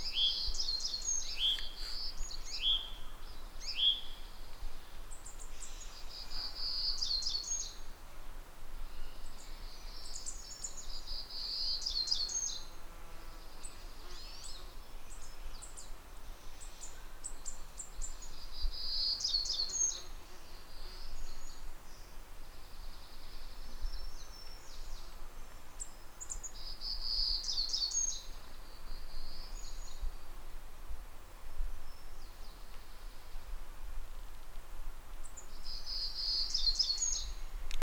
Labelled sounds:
Townsend's Warbler (Setophaga townsendi)
- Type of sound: Recorded on a Marantz PMD661 recorder using a Sennheiser ME66 microphone. playback-used:no